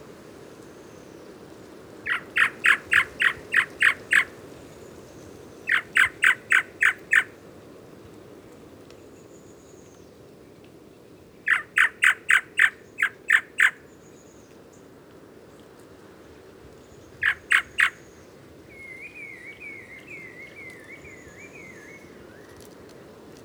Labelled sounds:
Great Antshrike (Taraba major)
- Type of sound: call